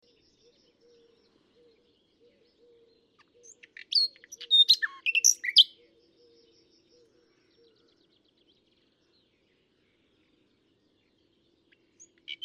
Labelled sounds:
Common Nightingale (Luscinia megarhynchos)
- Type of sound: song
- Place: Hillerslev, Thisted, North Denmark Region, Denmark
- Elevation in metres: 10
- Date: 2014-06-17 06:30